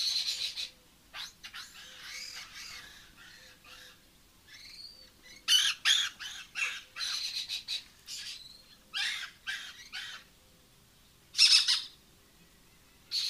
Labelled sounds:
Lesser Kestrel (Falco naumanni)